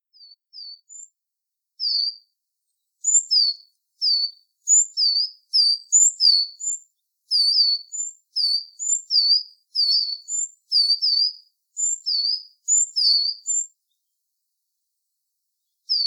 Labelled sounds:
Coal Tit (Periparus ater)
- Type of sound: call
- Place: Neuve-Église, Bas-Rhin, Alsace, France
- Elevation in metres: 360
- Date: 2016-05-04 17:49